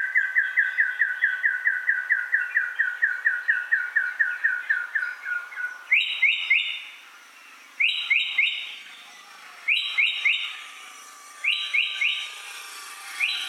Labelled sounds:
Dusky Long-tailed Cuckoo (Cercococcyx mechowi)